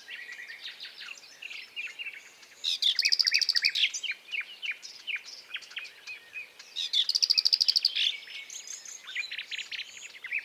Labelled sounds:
Common Whitethroat (Curruca communis)